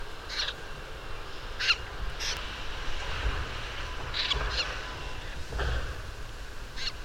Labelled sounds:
Common Snipe (Gallinago gallinago)
- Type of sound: flight call
- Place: Hof HaCarmel (near Atlit), Hadera, Haifa District, Israel
- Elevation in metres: 0
- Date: 2019-03-24 18:30